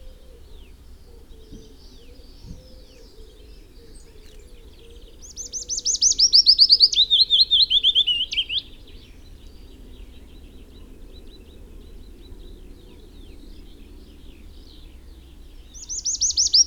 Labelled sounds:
Willow Warbler (Phylloscopus trochilus)
- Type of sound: song